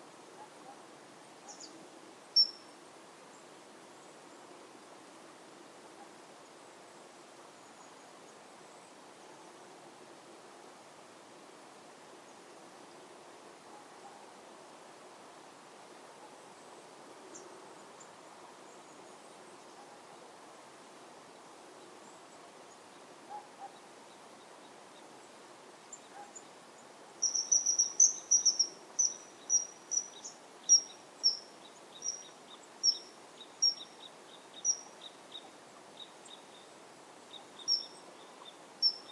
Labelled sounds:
Common Kingfisher (Alcedo atthis)
- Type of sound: flight call